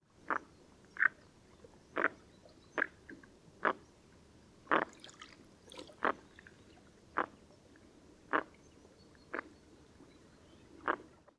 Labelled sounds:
Common Merganser (Mergus merganser)
- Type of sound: call
- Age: juvenile
- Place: Vitskärsudden, Västerbottens län, Sweden
- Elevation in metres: 0
- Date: 2020-09-29 07:00
- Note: Three birds together